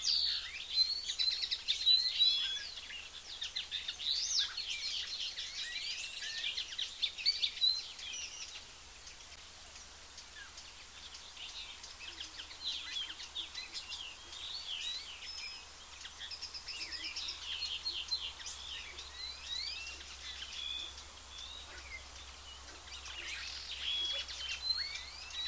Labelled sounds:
Common Linnet (Linaria cannabina)